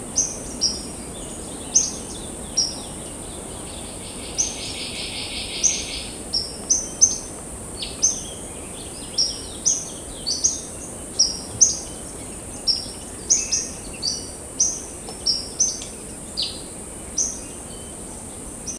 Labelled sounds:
White-tailed Crested Flycatcher (Elminia albonotata)
- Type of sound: song